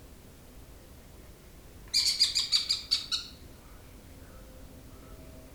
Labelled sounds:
Little Owl (Athene noctua)
- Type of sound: call, cackling
- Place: Otegem, Belgium
- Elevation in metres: 30
- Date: 2023-05-04 03:00